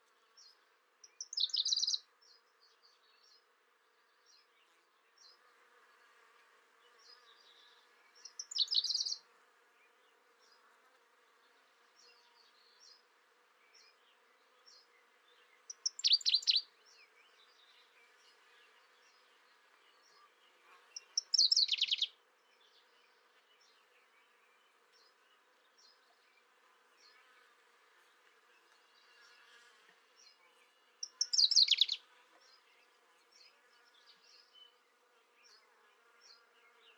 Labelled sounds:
Yellow-streaked Warbler (Phylloscopus armandii)
- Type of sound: song
- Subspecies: perplexus
- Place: Laoye Shan, Datong, Qinghai, China
- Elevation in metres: 2730
- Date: 2006-06-17 10:00
- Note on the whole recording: Dense hillside shrubland. Normalised 5dB NR, 12dB HP 1200Hz